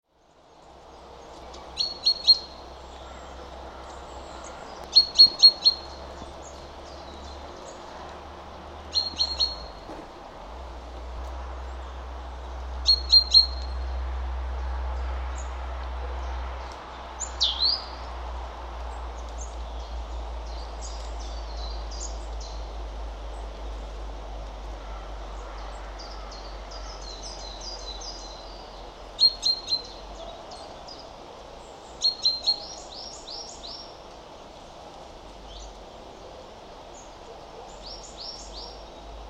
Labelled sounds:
Great Tit (Parus major)
- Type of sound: call, song
- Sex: male
- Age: adult
- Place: Sisalde, Ames, A Coruña, Galicia, Spain
- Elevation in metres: 30
- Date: 2023-01-29 11:30
- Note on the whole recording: Two males uttering "pink" calls first and "churruí"song after